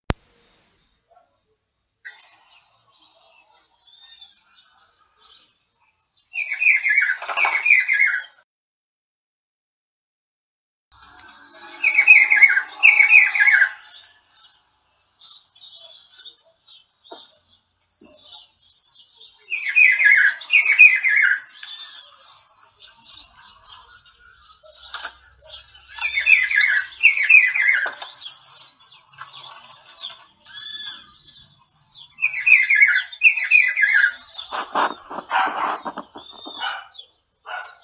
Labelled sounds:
Rufous-browed Peppershrike (Cyclarhis gujanensis)
- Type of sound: song
- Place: Vera, Vera, Santa Fe, Argentina
- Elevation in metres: 60
- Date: 2015-10-31 12:00
- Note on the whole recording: Fueron silenciados algunos sonidos de fondo. Grabado en zona urbana. Habitat: Árbol Bauhinia Forficata 8 metros de altura. Tiempo nublado y fresco. Comportamiento: 2 a 5 minutos antes de volar a otros árboles cercanos